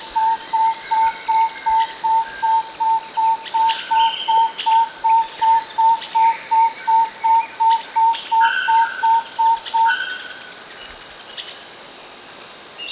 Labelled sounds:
Spotted Bamboowren (Psilorhamphus guttatus)
- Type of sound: song